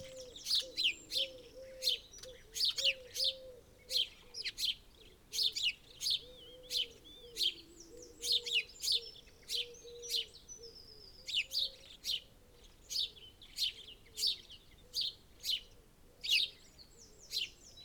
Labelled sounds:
House Sparrow (Passer domesticus)
- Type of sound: call